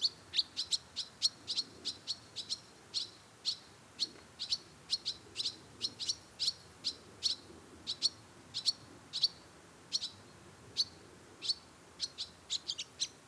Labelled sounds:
Barn Swallow (Hirundo rustica)